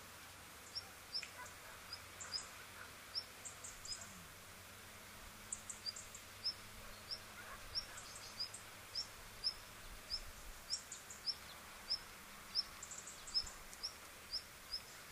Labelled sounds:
Black Redstart (Phoenicurus ochruros)